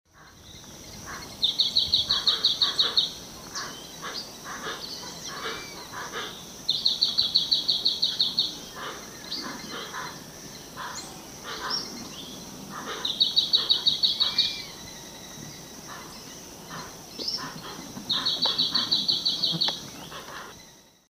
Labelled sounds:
Tropical Gnatcatcher (Polioptila plumbea)
- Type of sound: song
- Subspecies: parvirostris
- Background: Hoatzin (Opisthocomus hoazin)
- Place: Orellana: Right (s) bank Río Napo opposite 'La Selva Lodge' and 'Sacha Lodge', Ecuador
- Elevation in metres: 235
- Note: Moore et al. 2013: Bird Sounds of Ecuador DVD. Before and after playback